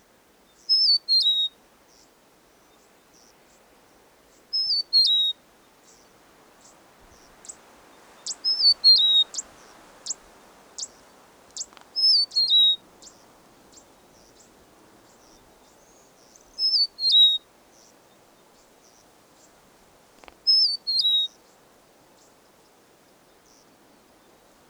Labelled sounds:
Rufous-naped Lark (Mirafra africana)
- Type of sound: call